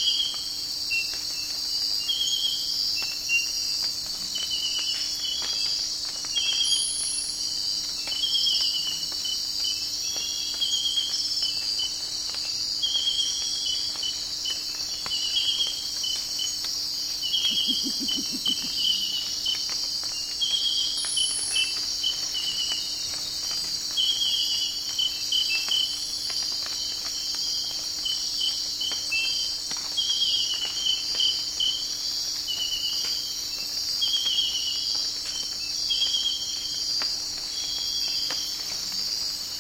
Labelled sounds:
Spectacled Owl (Pulsatrix perspicillata)